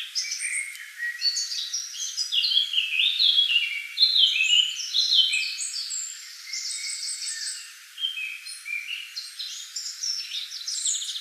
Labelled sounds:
Eurasian Blackcap (Sylvia atricapilla)
- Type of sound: song